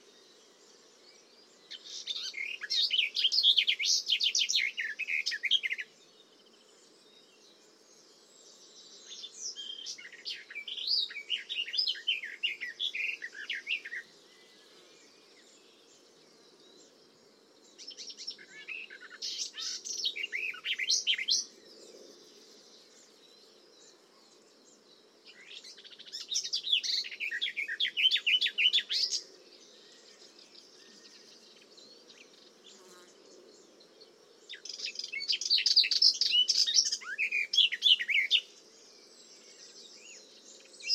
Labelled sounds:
Garden Warbler (Sylvia borin)